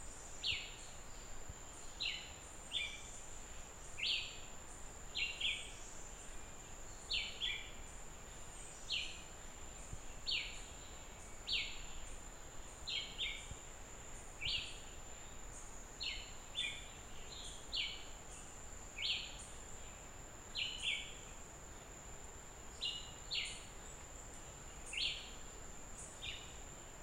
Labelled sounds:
Black-whiskered Vireo (Vireo altiloquus)
- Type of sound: song